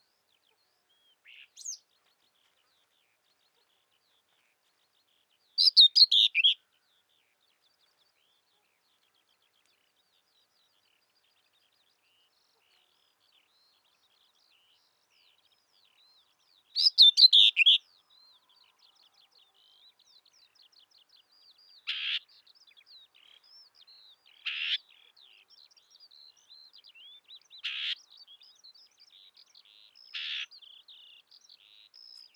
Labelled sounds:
Common Whitethroat (Curruca communis)
- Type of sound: song
- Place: Pecq, Hainaut, Région wallonne, Belgium
- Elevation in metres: 20
- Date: 2015-06-07 08:00